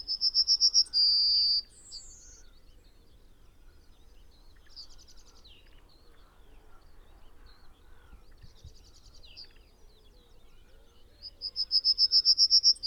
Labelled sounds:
Yellowhammer (Emberiza citrinella)
- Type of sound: song